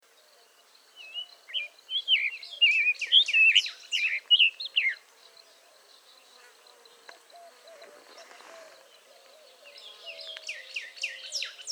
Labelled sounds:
Summer Tanager (Piranga rubra)
- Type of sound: song
- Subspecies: cooperi
- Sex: male
- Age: adult
- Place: Silver Creek, Perilla Mountains, Cochise County, Arizona, United States
- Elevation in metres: 1300
- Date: 2022-07-25 08:05
- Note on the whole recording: adult male, from exposed perch 12 m up on dead branch of a live Ash Tree; then singing while preening on another branch; interval shortened at 2:37 by 16 seconds to remove partial annotation, louder and clearer now; shortened at 6:35 for more from 15 m up on dead limb of live cottonwood; best 2:39 to 6:34; on this date, perhaps song off of which the young could imprint??, as in the begging, fledged young recorded here later XC776769